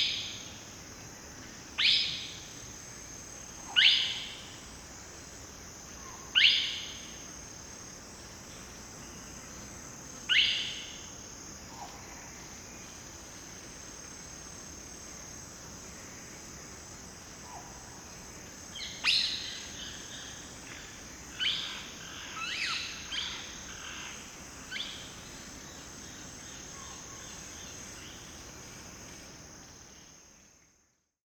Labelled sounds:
Plum-headed Parakeet (Psittacula cyanocephala)
- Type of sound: call